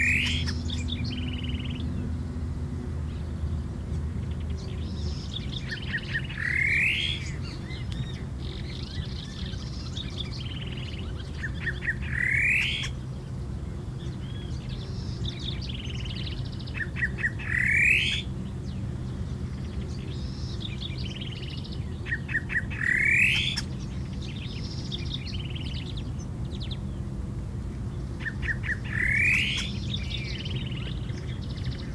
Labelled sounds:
Blue-grey Saltator (Saltator coerulescens)